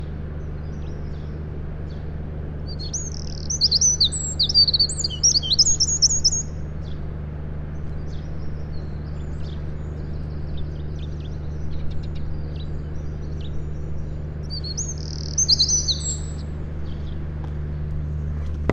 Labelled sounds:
Eurasian Wren (Troglodytes troglodytes)
- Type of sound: song
- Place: Tory Island, County Donegal, County Donegal, Ireland
- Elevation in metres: 10
- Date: 2021-06-06 13:00